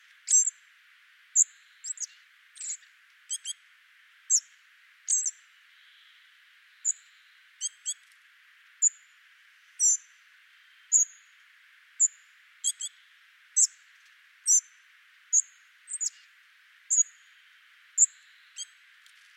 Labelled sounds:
Spotted Flycatcher (Muscicapa striata)
- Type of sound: song
- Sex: male
- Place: Målselv, Troms, Norway
- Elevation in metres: 80
- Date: 2006-06-04 05:30